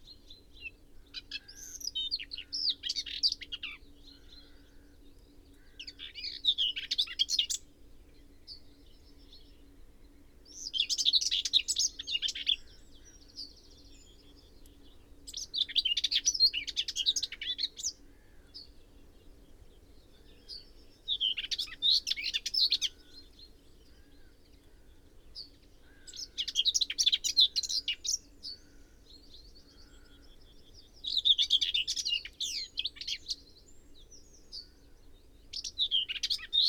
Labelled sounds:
Common Whitethroat (Curruca communis)
- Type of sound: song